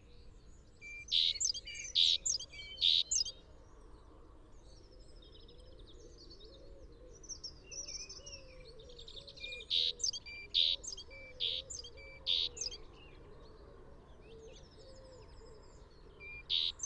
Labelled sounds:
Great Tit (Parus major)